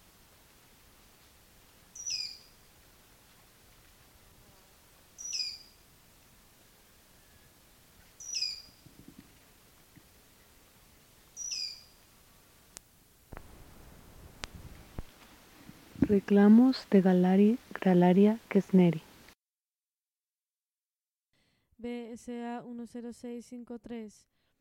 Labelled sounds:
Cundinamarca Antpitta (Grallaria kaestneri)
- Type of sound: call